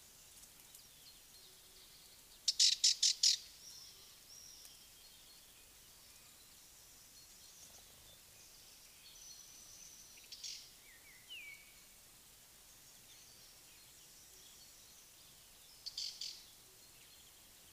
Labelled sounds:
Sardinian Warbler (Curruca melanocephala)
- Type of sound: call